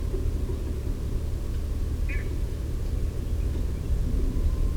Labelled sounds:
Little Bittern (Ixobrychus minutus)
- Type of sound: nocturnal flight call
- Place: Leno, Provincia di Brescia, Lombardia, Italy
- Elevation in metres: 70
- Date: 2022-05-02 01:30